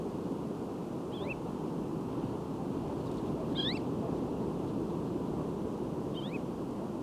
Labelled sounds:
Crested Lark (Galerida cristata)
- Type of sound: flight call, song
- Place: Le Grau du Roi, France
- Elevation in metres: 0
- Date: 2018-03-31 07:00